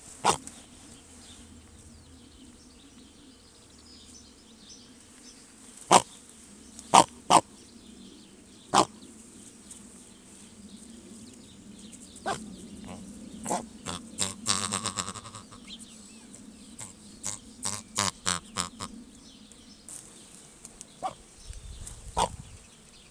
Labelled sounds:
Great Bustard (Otis tarda)
- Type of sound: call
- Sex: female
- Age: adult
- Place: Havelland (near Nennhausen), Brandenburg, Germany
- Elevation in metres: 30
- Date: 2022-05-04 16:00
- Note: Calls of a territorial female within a rehabilitation pen of birds within the area of occurrence of a population of wild birds. The female was currently breeding on a nearby clutch of eggs, but is habituated to people, which she regularly approaches when they come near the pen. The calls are interpreted as territorial calls of the breeding female and are said to be also heard from free-ranging birds in the area. They have been recorded from a distance of less than one metre